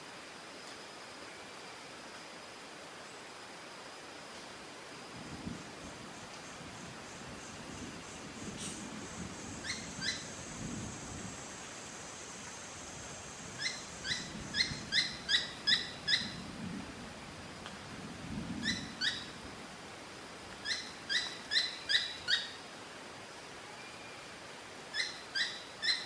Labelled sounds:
Buff-throated Tody-Tyrant (Hemitriccus rufigularis)
- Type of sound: song